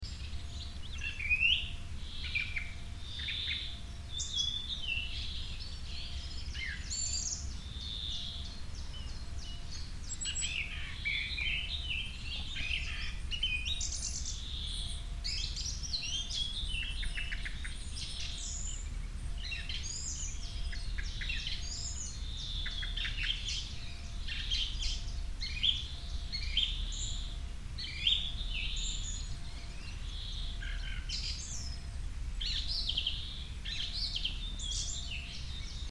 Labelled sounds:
Song Thrush (Turdus philomelos)
- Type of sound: song
- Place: Straumsbukta, Norway
- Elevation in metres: 100
- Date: 2008-06-10 09:00